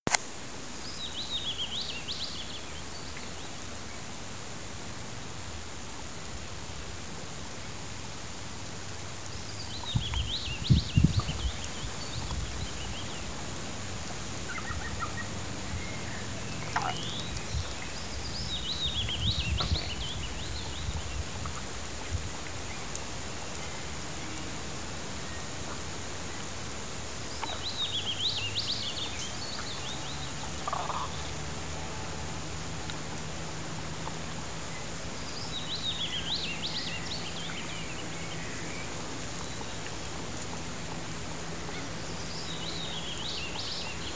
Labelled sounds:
Willow Warbler (Phylloscopus trochilus)
- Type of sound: song
- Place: Öckerö, Öckerö Municipality, Västra Götalands län, Sweden
- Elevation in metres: 10
- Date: 2018-05-19 19:00